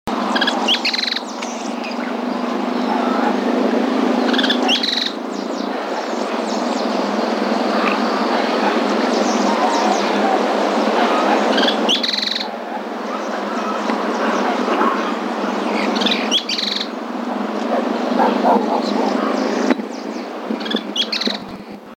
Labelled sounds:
Chinchipe Spinetail (Synallaxis chinchipensis)
- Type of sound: song
- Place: north of jaen, Peru
- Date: 1998-08-24